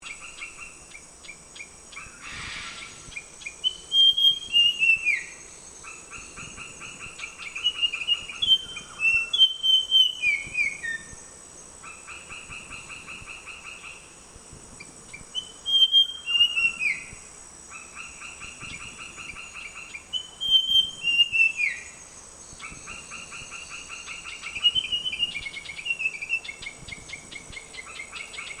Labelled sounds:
Northern Fantail (Rhipidura rufiventris)
- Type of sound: call, song
- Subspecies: vidua
- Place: Timika, Freeport, Mimika, Papua, Indonesia
- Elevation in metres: 100
- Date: 2000-08-07 17:00